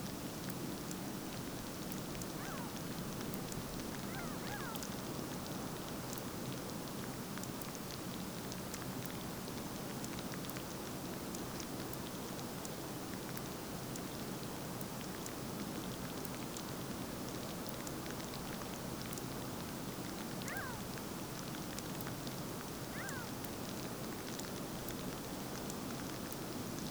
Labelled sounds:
Mediterranean Gull (Ichthyaetus melanocephalus)
- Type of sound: nocturnal flight call
- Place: Arrondissement de Tulle (near Albussac), Correze, Nouvelle-Aquitaine, France
- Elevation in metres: 500
- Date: 2024-04-11 2:52